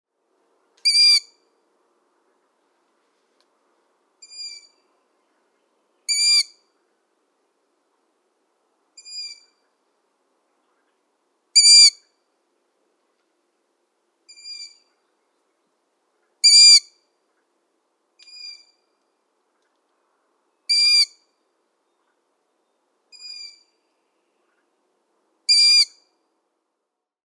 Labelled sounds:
Long-eared Owl (Asio otus)
- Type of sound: begging call
- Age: juvenile
- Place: Pichanges, Côte-d'Or, Bourgogne, France
- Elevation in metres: 280
- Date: 2015-04-23 21:30